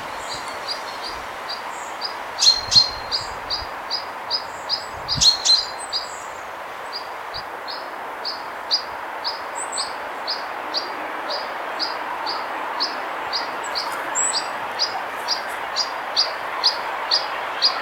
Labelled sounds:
European Pied Flycatcher (Ficedula hypoleuca)
- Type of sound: call